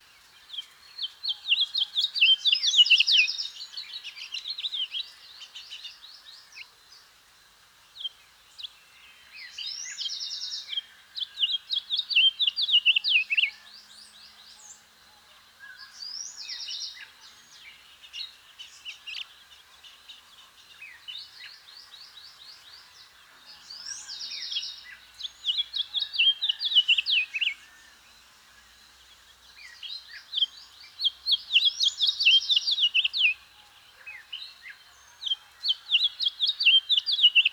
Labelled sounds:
House Finch (Haemorhous mexicanus)
- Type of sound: song
- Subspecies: roseipectus
- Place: Oaxaca, San Augustin Etla, terreno de Golf, Mexico
- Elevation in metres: 1700
- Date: 2023-06-02 06:28